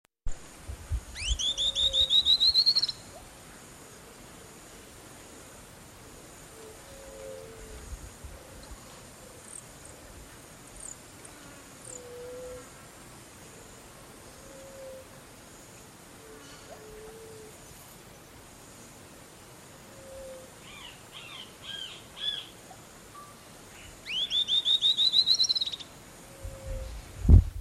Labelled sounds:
Cinereous Becard (Pachyramphus rufus)
- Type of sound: song
- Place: nr Cumaceba Lodge, S bank Amazon River, Peru
- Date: 2006-02-02